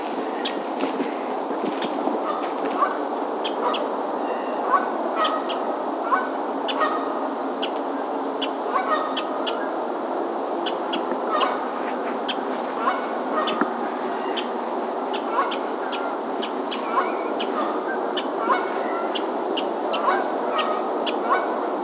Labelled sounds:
Winter Wren (Troglodytes hiemalis)
- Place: West Bush Lake Park (near Minneapolis), Hennepin County, Minnesota, United States
- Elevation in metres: 260
- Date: 2023-10-11 07:30